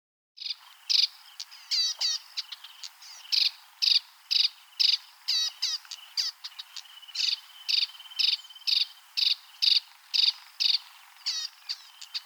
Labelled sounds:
Rock-loving Cisticola (Cisticola emini)
- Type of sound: call
- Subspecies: emini
- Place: Gembe Hills, Kenya
- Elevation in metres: 1500
- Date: 2017-11-27 09:40
- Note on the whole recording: Very local in this area among much more numerous C. woosnami. Aggressive response to playback of C. e. petrophilus from Nigeria (XC18903)